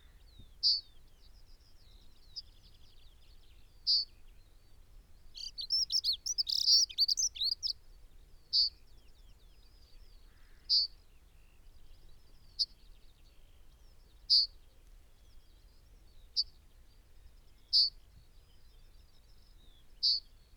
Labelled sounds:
Yellowhammer (Emberiza citrinella)
- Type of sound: call